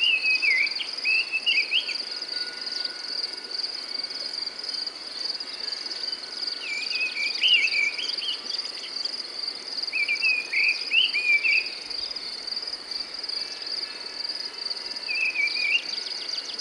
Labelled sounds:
Mistle Thrush (Turdus viscivorus)
- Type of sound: song